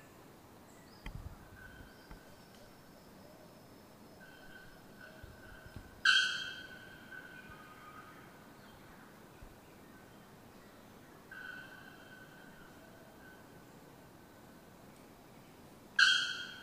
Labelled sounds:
Bare-throated Bellbird (Procnias nudicollis)
- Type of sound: song